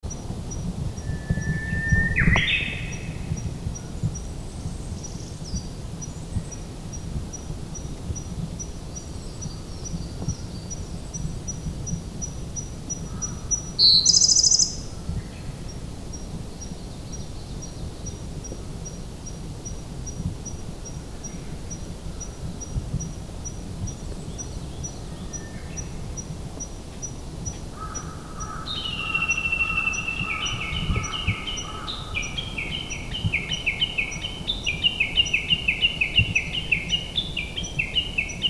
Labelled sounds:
Siberian Blue Robin (Larvivora cyane)
- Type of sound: call, song
- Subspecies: nechaevi
- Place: northern slope of Mt Fuji, (Subaru Road), Fujikawaguchiko, Yamanashi Prefecture, Japan
- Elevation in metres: 1100
- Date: 2017-05-05 07:30